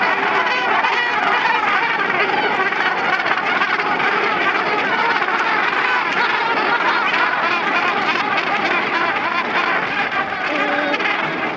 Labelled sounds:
Cape Gannet (Morus capensis)
- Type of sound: colony with thousands calling